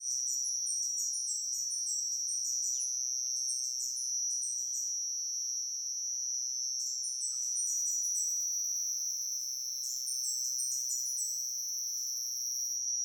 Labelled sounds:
Orange-billed Sparrow (Arremon aurantiirostris)
- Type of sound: song
- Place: Provincia de Puntarenas; San Vito, Costa Rica
- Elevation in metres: 1000
- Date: 2016-11-22 17:30
- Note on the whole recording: dusk song; Field Number: CR2016 JRS 40 & 41 (combined tracks); Habitat: hillside with ferns and second growth